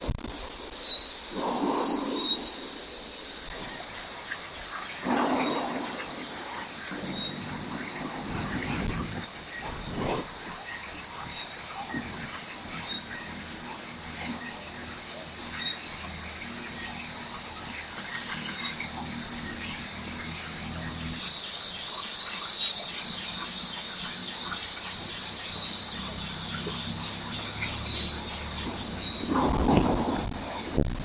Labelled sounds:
Bornean Blue Flycatcher (Cyornis superbus)
- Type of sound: song
- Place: Borneo Rainforest Lodge, Danum Valley, Sabah, Borneo, Malaysia
- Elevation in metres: 170
- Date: 2015-01-14 10:00